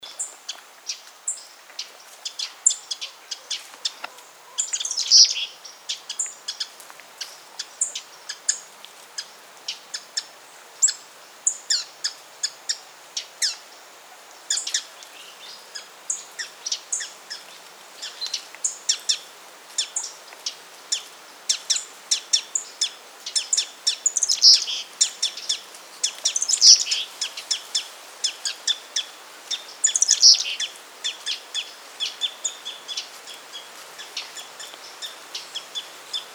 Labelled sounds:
Winter Wren (Troglodytes hiemalis)
- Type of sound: call
- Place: White Lake, Louisiana, United States
- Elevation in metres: 2
- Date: 2011-12-28 12:45
- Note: Response to playback from a bird in understory under Chinese tallow, hackberry, etc., with a wet floor